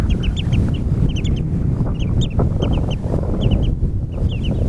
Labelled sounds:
Short-billed Dowitcher (Limnodromus griseus)
- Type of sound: flight call
- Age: adult
- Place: Icapuí, Ceará, Brazil
- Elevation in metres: 0
- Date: 2023-02-21 06:30